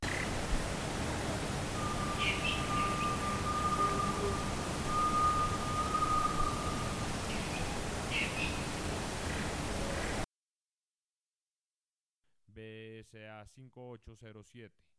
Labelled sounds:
Great Tinamou (Tinamus major)
- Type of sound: song
- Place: PNN Chiribiquete, Solano, Caquetá, Colombia
- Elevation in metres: 350
- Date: 2001-02-01